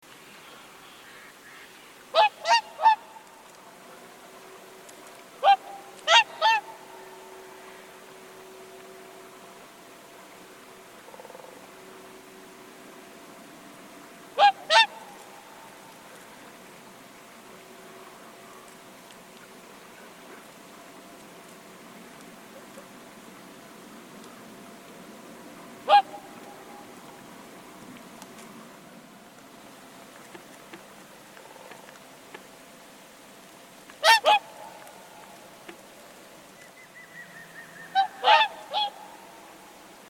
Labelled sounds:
Whooper Swan (Cygnus cygnus)
- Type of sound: alarm call
- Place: Neman river, Grodno Region, Belarus
- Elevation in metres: 110
- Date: 2015-02-22